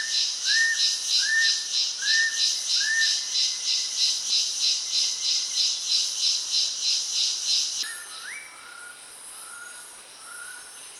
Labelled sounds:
Malayan Partridge (Arborophila campbelli)
- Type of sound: song